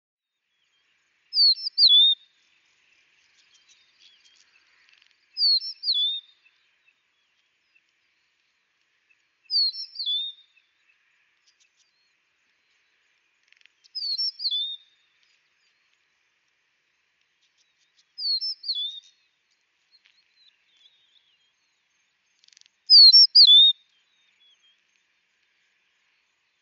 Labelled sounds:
Rufous-naped Lark (Mirafra africana)